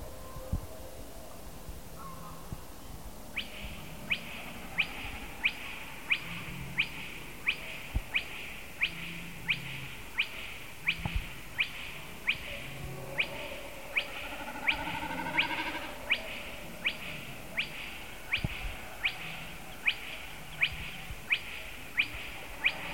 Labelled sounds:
Spotted Crake (Porzana porzana)
- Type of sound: song